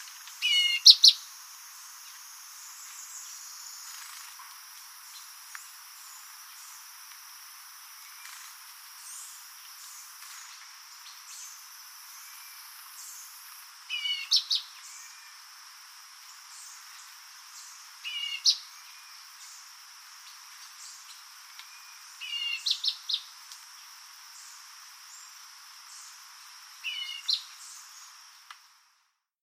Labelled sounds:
Orange-bellied Euphonia (Euphonia xanthogaster)
- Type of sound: call
- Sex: male
- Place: Un Poco del Choco, Pichincha, Ecuador
- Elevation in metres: 1700
- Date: 2014-11-25 12:30